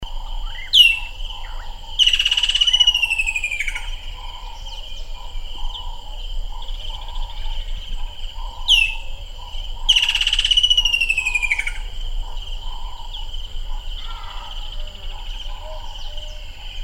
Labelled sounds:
Woodland Kingfisher (Halcyon senegalensis)
- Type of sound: song
- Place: Kruger Park, Ehlanzeni, Mpumalanga, South Africa
- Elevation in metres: 360
- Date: 2017-03-13 06:00
- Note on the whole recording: Recorded in riverine woodland close to the bush camp, the bird was perched on a branch about 4m from the ground